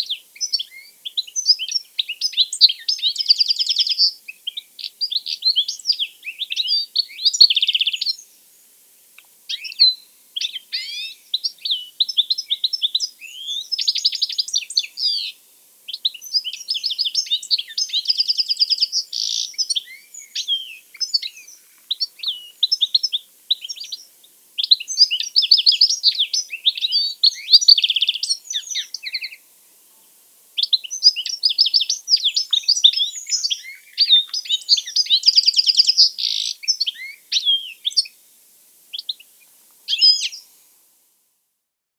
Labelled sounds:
European Goldfinch (Carduelis carduelis)
- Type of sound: song